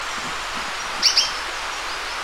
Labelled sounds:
Merida Tapaculo (Scytalopus meridanus)
- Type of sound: call
- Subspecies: meridanus
- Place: El Morro - Aricagua road, Merida, Venezuela
- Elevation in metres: 1000
- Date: 2000-07-30 06:30
- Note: ID certainty 100%. (Archiv. tape 114 side A track 17 seq. A)